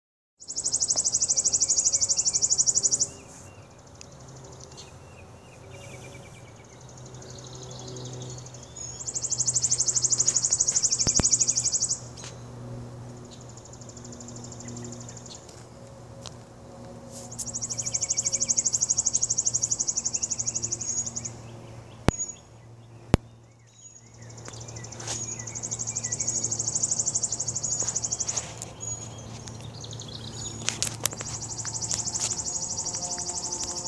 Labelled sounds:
Chipping Sparrow (Spizella passerina)
- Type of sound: song
- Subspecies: passerina
- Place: Peachtree Ridge Drive, United States
- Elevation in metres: 320
- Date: 2015-05-13 20:30
- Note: Recording was made in a suburban residential subdivision. The bird was singing from a tree in a private residential frontyard. Sunset was approaching